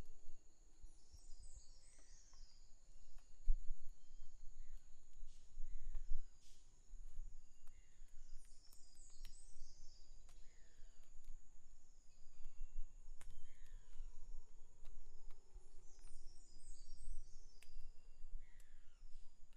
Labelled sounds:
Ochraceous Wren (Troglodytes ochraceus)
- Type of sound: song
- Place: Cuchilla del Lago, cuenca río Bonito, Corregimiento de Balboa, Unguía, Chocó, Colombia
- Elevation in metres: 1150
- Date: 2010-08-07 09:30